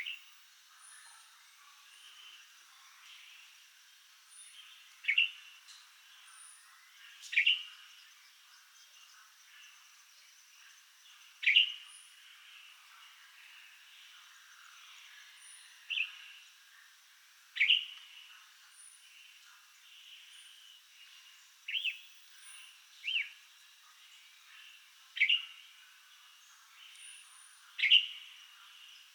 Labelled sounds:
Flame-colored Tanager (Piranga bidentata)
- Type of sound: call